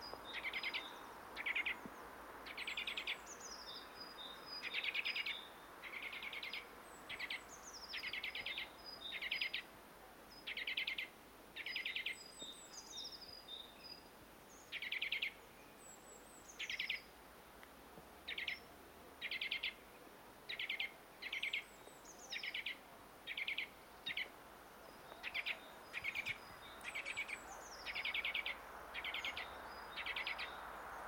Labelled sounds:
Eurasian Nuthatch (Sitta europaea)
- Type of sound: call
- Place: Park Zielona (near Dąbrowa Górnicza), Dąbrowa Górnicza, Śląskie, Poland
- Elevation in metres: 260
- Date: 2022-03-27 15:00